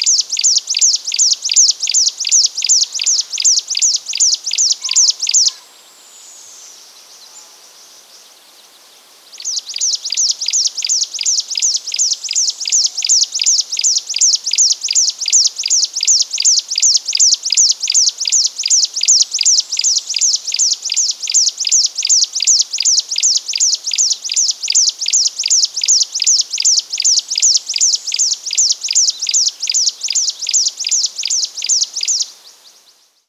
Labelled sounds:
Chinese Leaf Warbler (Phylloscopus yunnanensis)
- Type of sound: song